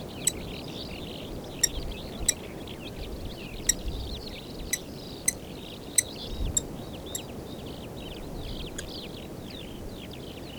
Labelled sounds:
Common Kestrel (Falco tinnunculus)